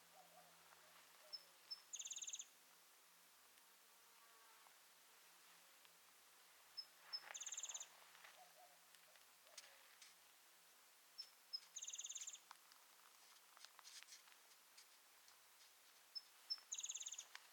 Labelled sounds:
Black-throated Sparrow (Amphispiza bilineata)
- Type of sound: song
- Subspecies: deserticola
- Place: Lower Chino Canyon, Pima County, Arizona, United States
- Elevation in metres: 1100
- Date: 2016-04-27 06:55
- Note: Recording high-pass filtered for clarity